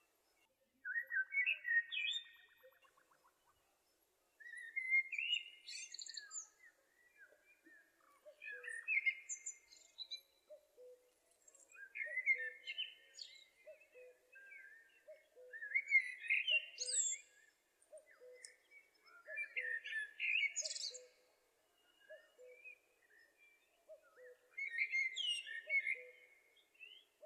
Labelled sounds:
Common Blackbird (Turdus merula)
- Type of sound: dusk song
- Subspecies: merula
- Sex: male
- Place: Olbramovice, Benešov, Středočeský kraj, Czech Republic
- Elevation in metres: 480
- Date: 2023-06-03 21:30